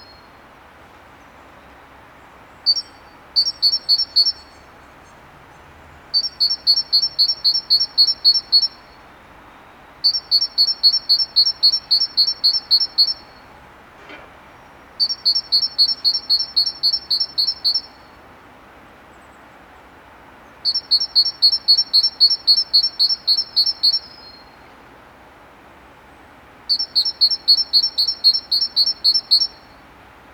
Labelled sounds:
Great Tit (Parus major)
- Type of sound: song